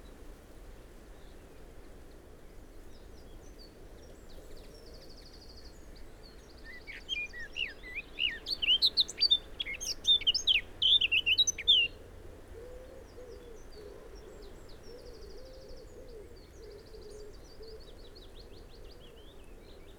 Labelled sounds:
Eurasian Blackcap (Sylvia atricapilla)
- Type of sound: song